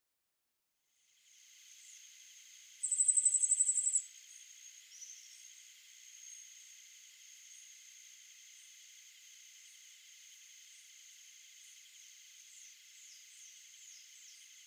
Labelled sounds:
Yellow-faced Grassquit (Tiaris olivaceus)
- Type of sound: song
- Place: Finca Paraiso del Cocora, Ibagué, Tolima, Colombia
- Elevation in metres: 1300
- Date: 2017-06-15 16:16